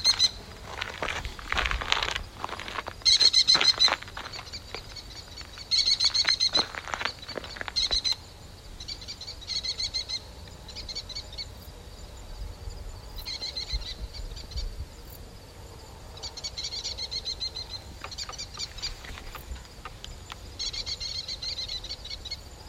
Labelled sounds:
American Kestrel (Falco sparverius)
- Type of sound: alarm call